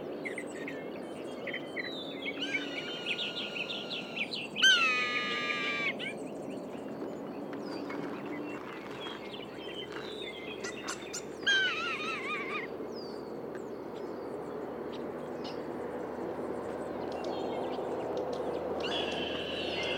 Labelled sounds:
Swainson's Hawk (Buteo swainsoni)
- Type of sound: call